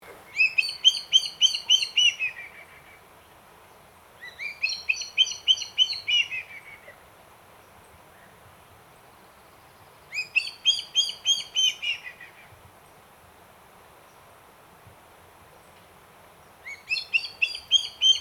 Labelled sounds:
Common Black Hawk (Buteogallus anthracinus)
- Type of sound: call
- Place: Lake Montezuma, Yavapai County, Arizona, United States
- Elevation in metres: 1200
- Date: 2022-05-04 06:00